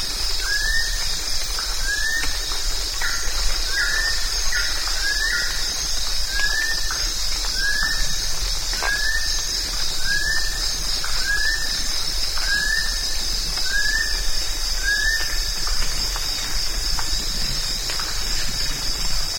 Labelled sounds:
Rufous-collared Kingfisher (Actenoides concretus)
- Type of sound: song